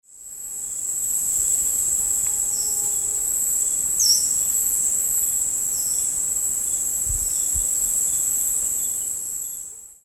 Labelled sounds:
White-whiskered Hermit (Phaethornis yaruqui)
- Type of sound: flight call
- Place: Esmeraldas: Playa de Oro, foothill zone ca. 7 km E of village, Río Santiago, Ecuador
- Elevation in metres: 60
- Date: 1997-03-08